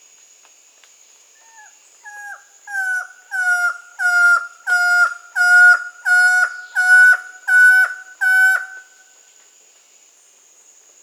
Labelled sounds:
Slaty-backed Forest Falcon (Micrastur mirandollei)
- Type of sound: song
- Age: juvenile
- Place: Pipeline Road, Colon, Panama
- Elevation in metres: 100
- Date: 2019-02-01 08:30